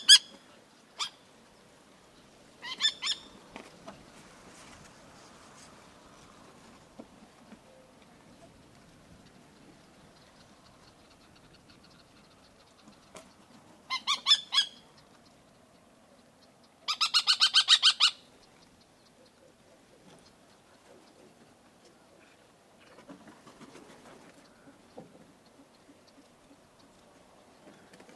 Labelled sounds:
Common Kestrel (Falco tinnunculus)